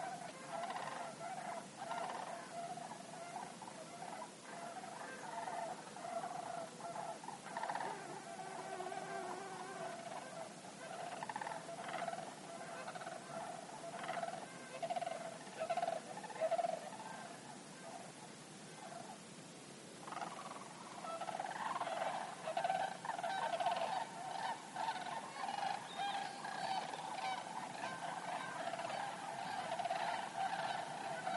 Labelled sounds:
Sandhill Crane (Antigone canadensis)
- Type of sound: call